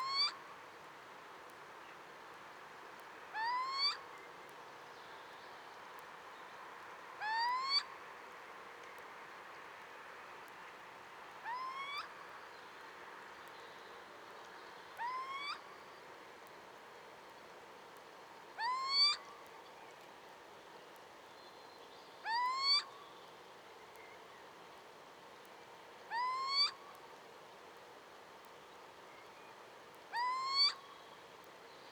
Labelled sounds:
Little Owl (Athene noctua)
- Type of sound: song